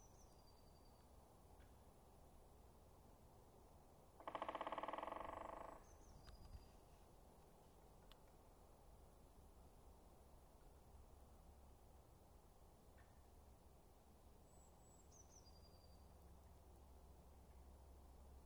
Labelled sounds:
White-backed Woodpecker (Dendrocopos leucotos)